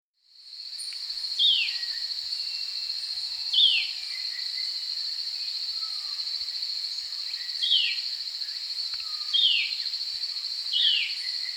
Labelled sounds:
White-winged Shrike-Tanager (Lanio versicolor)
- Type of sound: call
- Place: Reserva Natural Palmarí, Río Javarí, Amazonas, Brazil
- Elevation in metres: 50
- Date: 2010-08-11 8:30